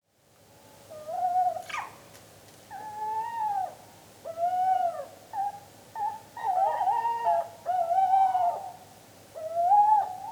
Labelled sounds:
Tawny Owl (Strix aluco)
- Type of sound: call, song
- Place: Cordes-sur-Ciel, Tarn, Occitanie, France
- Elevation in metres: 280
- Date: 2021-10-19 02:00
- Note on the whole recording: Fighting? High-pass filtered (250Hz, 6dB). hp-p2 + clippy em272 + 30cm eo parabola. Some ground-loop interference